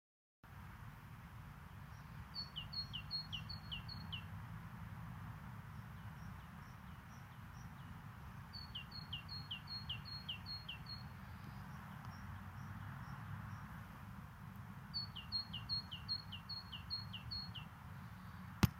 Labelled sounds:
Great Tit (Parus major)
- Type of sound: song
- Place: Sp Setteponti 16 - Konz (near Arezzo), Provincia di Arezzo, Toscana, Italy
- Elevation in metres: 240
- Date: 2023-01-11 14:00